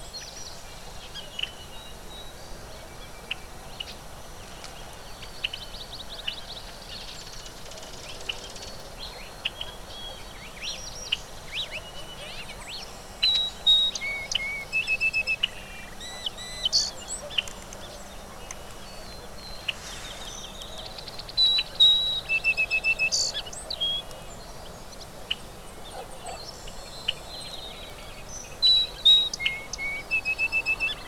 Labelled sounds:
Song Sparrow (Melospiza melodia)
- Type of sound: song